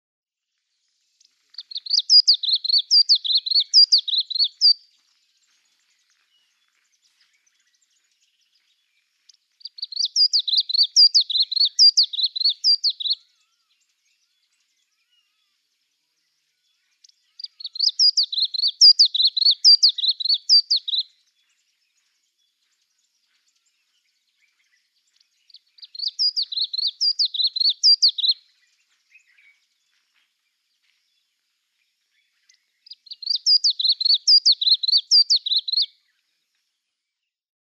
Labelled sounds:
Red-faced Crombec (Sylvietta whytii)
- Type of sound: song
- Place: Arusha National Park, Arusha, Tanzania
- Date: 2019-11-08 06:00